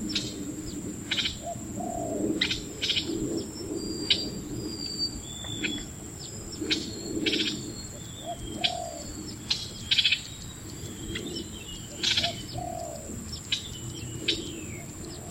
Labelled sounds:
Clamorous Reed Warbler (Acrocephalus stentoreus)
- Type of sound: call